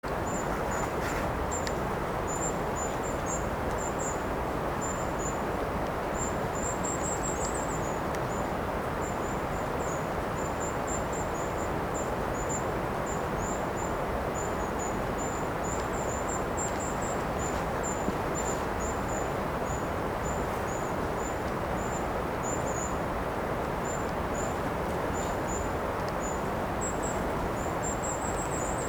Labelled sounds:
Goldcrest (Regulus regulus)
- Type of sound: flight call
- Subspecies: buturlini
- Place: Elbrusskiy rayon, Kabardino-Balkarskaya Republits, Russian Federation
- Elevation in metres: 2600
- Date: 2016-10-12 10:00